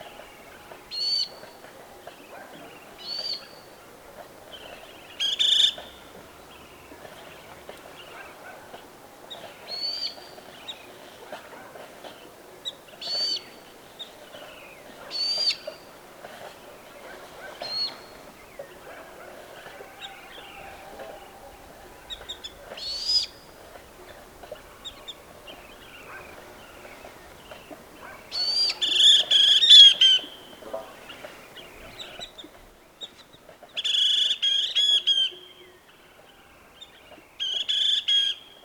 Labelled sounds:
White-throated Laughingthrush (Pterorhinus albogularis)